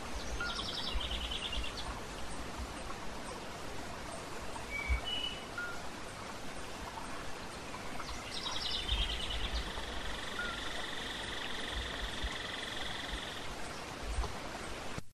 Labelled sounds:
Trilling Tapaculo (Scytalopus parvirostris)
- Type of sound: song